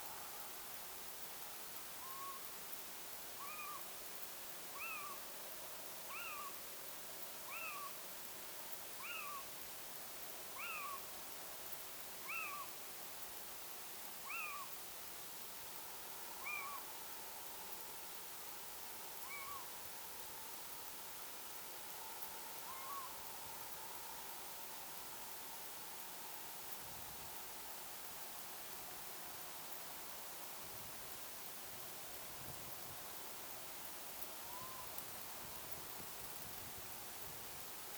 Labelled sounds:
Little Owl (Athene noctua)
- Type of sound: call, song
- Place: Villepreux, Yvelines, Île-de-France, France
- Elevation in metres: 80
- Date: 2020-03-25 05:00